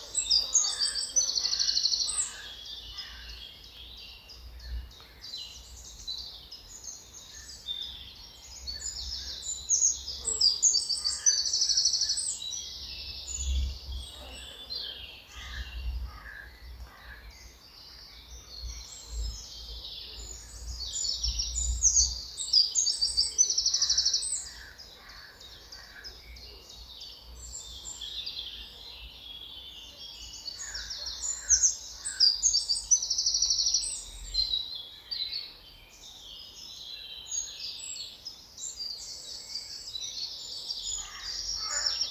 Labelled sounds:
Song Thrush (Turdus philomelos)
- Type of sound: song